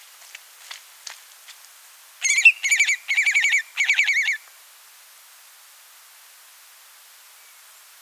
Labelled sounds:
Long-billed Curlew (Numenius americanus)
- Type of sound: alarm call, flight call
- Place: Topolobampo, Ahome, Sinaloa, Mexico
- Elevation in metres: 40
- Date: 2020-06-30 08:30